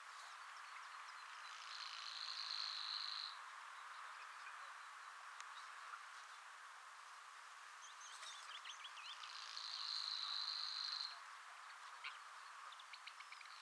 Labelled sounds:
Savi's Warbler (Locustella luscinioides)
- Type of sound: song